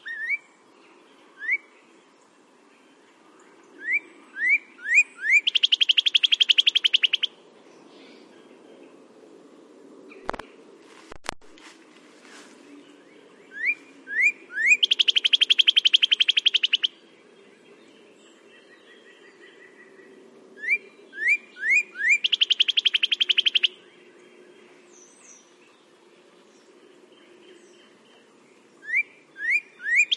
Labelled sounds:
Northern Cardinal (Cardinalis cardinalis)
- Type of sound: song